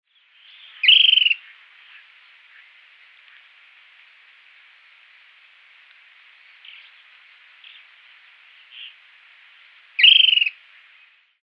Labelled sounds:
Short-crested Flycatcher (Myiarchus ferox)
- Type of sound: song
- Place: Refugio Pykyry, Alto Parana, Paraguay
- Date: 2001-10-05